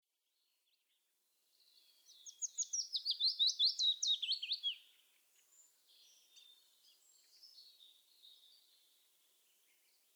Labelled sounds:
Willow Warbler (Phylloscopus trochilus)
- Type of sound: song
- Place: Helgøya, Ringsaker, Hedmark, Norway
- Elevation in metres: 280
- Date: 2016-05-05 07:50